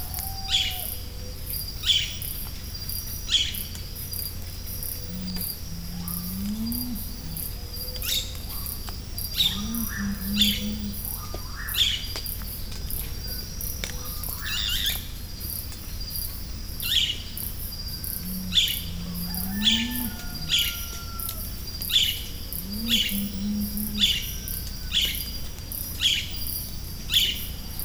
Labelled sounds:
Crestless Curassow (Mitu tomentosum)
- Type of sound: song
- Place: Hato La Aurora, Colombia
- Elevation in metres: 150
- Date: 2024-02-04 05:00